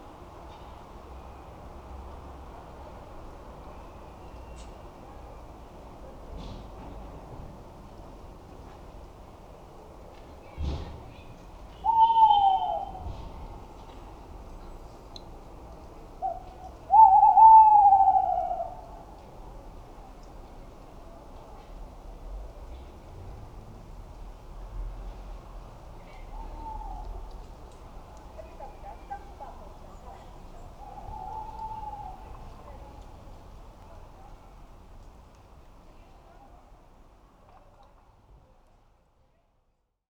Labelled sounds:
Tawny Owl (Strix aluco)
- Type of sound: song